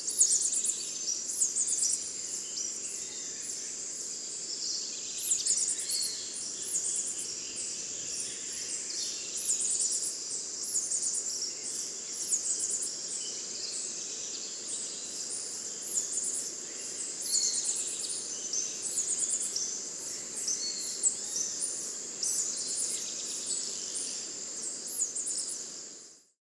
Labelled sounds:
Plain-bellied Emerald (Chrysuronia leucogaster)
- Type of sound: song